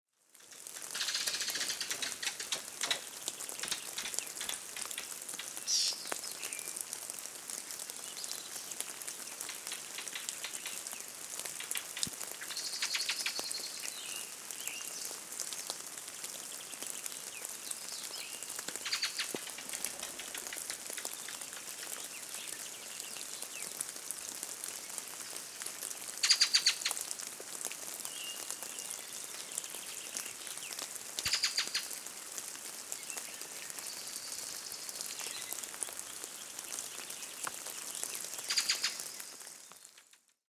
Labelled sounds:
Ring Ouzel (Turdus torquatus)
- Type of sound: call
- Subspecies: amicorum
- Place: Khakestar, Razavi Khorasan Province, Iran
- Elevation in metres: 2000
- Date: 2022-05-03 07:15